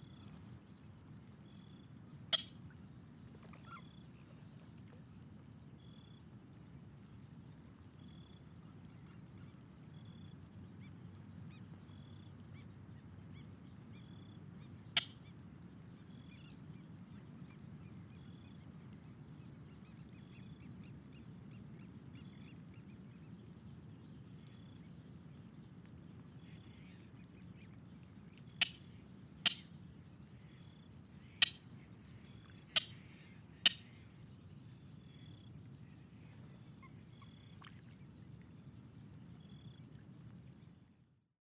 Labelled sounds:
Ridgway's Rail (Rallus obsoletus)
- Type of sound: call